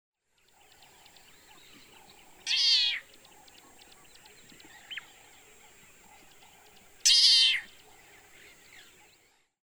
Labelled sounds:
Crimson-breasted Shrike (Laniarius atrococcineus)
- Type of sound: call
- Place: Mahango Game reserve, Namibia
- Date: 2016-11-18 7:00